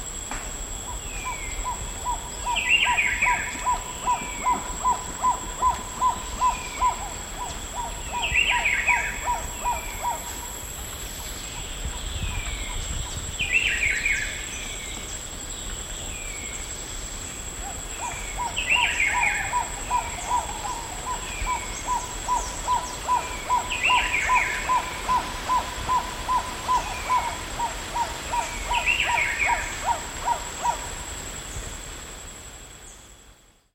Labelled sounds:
Black-tailed Trogon (Trogon melanurus)
- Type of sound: song